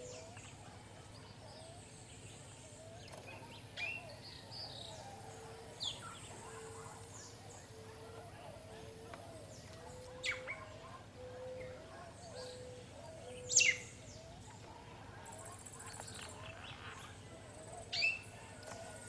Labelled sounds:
Pearly-eyed Thrasher (Margarops fuscatus)
- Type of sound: song